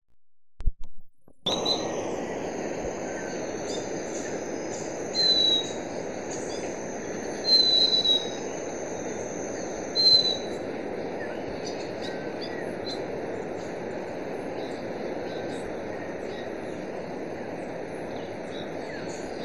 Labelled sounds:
Yellow-collared Chlorophonia (Chlorophonia flavirostris)
- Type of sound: call
- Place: Distrito Metropolitano de Quito, Pichincha, Ecuador
- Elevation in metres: 1600
- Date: 2013-01-25 10:00